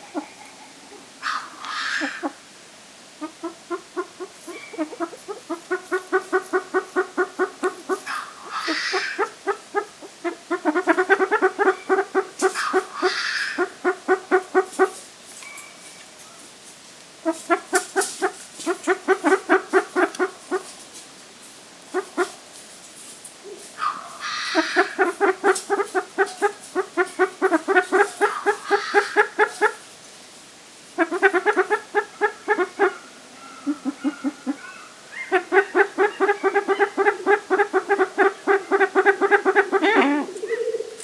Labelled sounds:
Black Grouse (Lyrurus tetrix)
- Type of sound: song